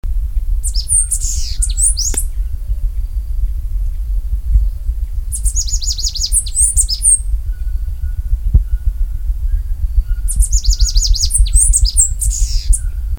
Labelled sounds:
Bananaquit (Coereba flaveola)
- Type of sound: song
- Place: Coesewijne Wane savannah, Suriname
- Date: 2006-01-12